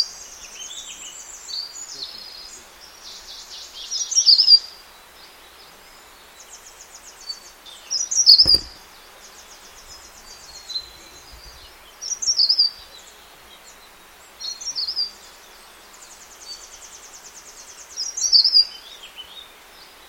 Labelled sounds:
Chestnut-headed Tesia (Cettia castaneocoronata)
- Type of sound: song